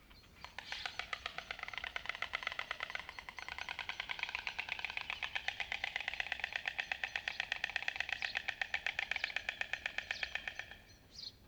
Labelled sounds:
White Stork (Ciconia ciconia)
- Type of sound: call
- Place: Doñana National Park (near Sanlúcar de Barrameda), Cádiz, Andalucía, Spain
- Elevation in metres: 0
- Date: 2021-07-14 21:00